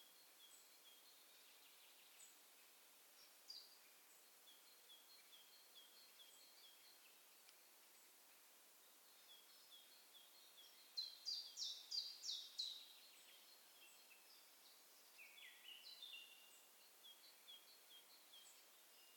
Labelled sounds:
Common Chiffchaff (Phylloscopus collybita)
- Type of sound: song